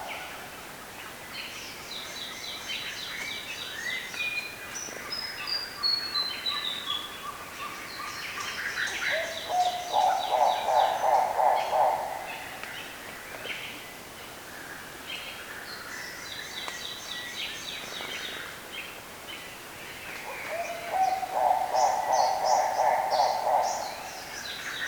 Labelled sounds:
Livingstone's Turaco (Tauraco livingstonii)
- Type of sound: song